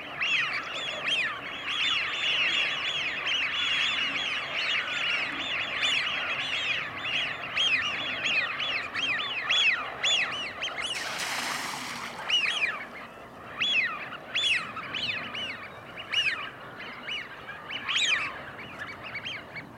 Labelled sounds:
Eurasian Wigeon (Mareca penelope)
- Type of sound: call